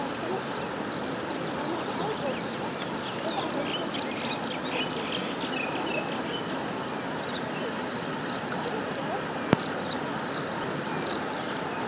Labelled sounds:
Little Swift (Apus affinis)
- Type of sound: call
- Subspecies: theresae
- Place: Delmas, Nkangala, Mpumalanga, South Africa
- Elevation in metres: 1500
- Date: 2014-09-13 08:00